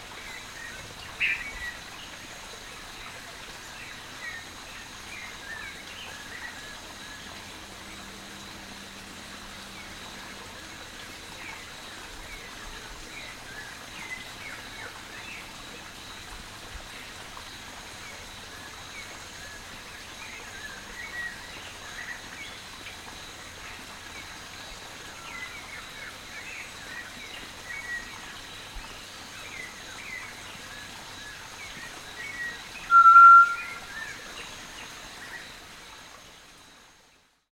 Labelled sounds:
Thicket Tinamou (Crypturellus cinnamomeus)
- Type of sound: song